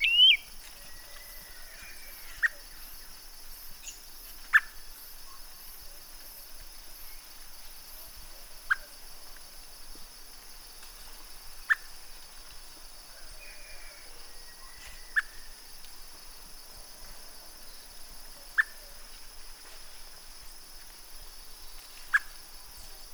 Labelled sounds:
Black-billed Thrush (Turdus ignobilis)
- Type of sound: call